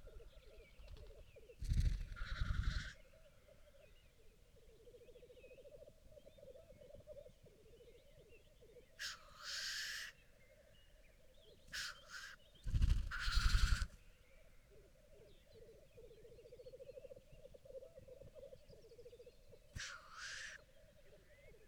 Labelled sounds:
Black Grouse (Lyrurus tetrix)